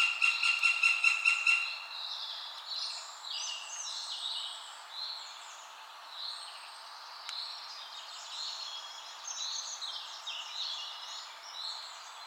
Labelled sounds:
Northern Goshawk (Accipiter gentilis)
- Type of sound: call